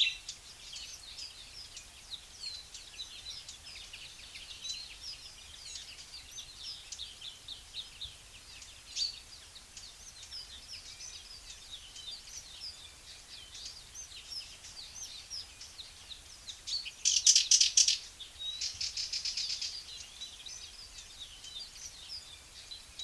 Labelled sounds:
Sardinian Warbler (Curruca melanocephala)
- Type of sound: call